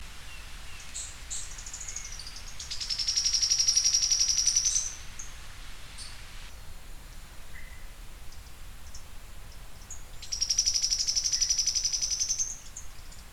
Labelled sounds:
Sharp-billed Treehunter (Heliobletus contaminatus)
- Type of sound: song
- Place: Sao Francisco de Paula, Rio Grande do Sul, Brazil
- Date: 2005-08-05 07:45
- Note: ID certainty 100%. (Archiv. tape 380 side B track 18 seq. C)